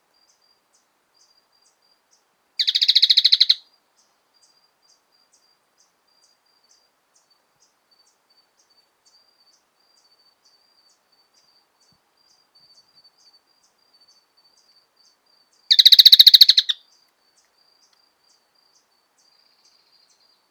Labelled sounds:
Silvery-fronted Tapaculo (Scytalopus argentifrons)
- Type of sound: call?